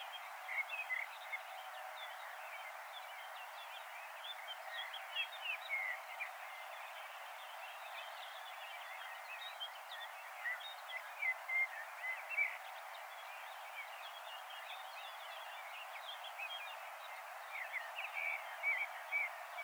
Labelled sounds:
Common Blackbird (Turdus merula)
- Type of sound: song